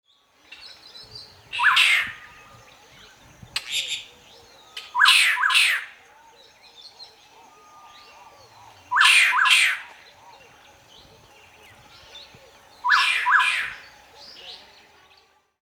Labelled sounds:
Black-headed Gonolek (Laniarius erythrogaster)
- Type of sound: song
- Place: Kachemkot River, West Pokot County, Kenya
- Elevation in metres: 1400
- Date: 2018-11-09 08:10